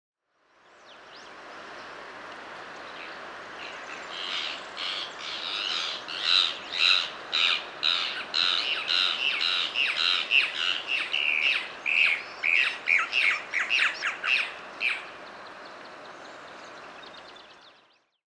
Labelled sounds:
Brown Cacholote (Pseudoseisura lophotes)
- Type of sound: call
- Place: North-east of Taco Pozo, Chaco, Argentina
- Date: 2013-10-22 17:00